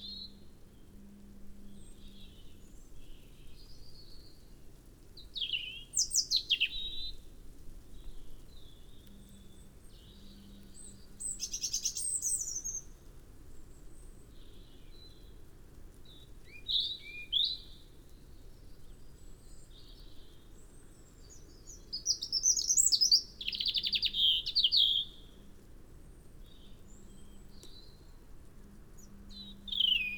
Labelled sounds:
European Robin (Erithacus rubecula)
- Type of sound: song